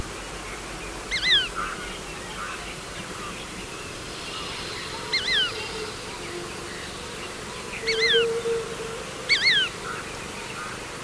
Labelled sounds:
Shikra (Accipiter badius)
- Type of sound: flight call
- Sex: female
- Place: Lonavala, Pune, Maharashtra, India
- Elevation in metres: 600
- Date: 2016-05-28 10:30
- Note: The call given while circling in the air. Habitat: Untilled fields near a lake. Filtered some wind noise